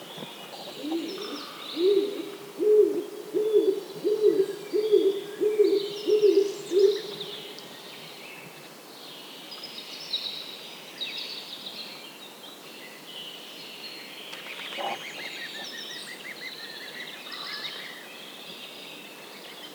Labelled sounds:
Stock Dove (Columba oenas)
- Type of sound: song
- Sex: male
- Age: adult
- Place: Oberhavel (near Mühlenbecker Land), Brandenburg, Germany
- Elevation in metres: 40
- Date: 2020-04-18 10:30
- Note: one strophe of song, the wing beats when bird is taking off